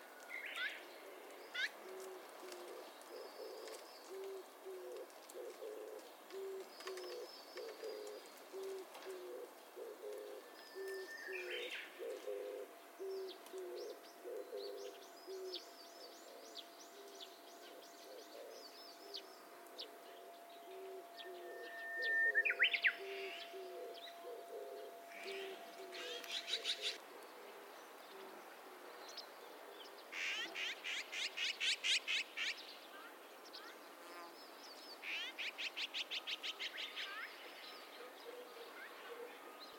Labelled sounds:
Azure-winged Magpie (Cyanopica cyanus)
- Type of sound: call